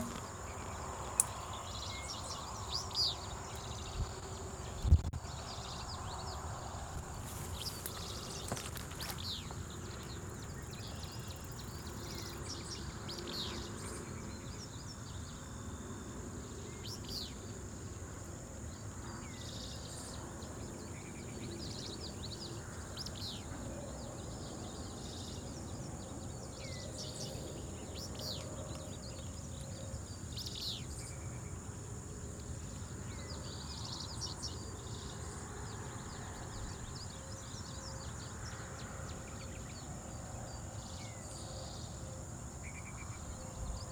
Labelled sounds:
Willow Flycatcher (Empidonax traillii)
- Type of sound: call, song, "creet"
- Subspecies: traillii
- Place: 4 (near Mansfield), Red River Parish, Louisiana, United States
- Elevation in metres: 40
- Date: 2015-06-29 07:38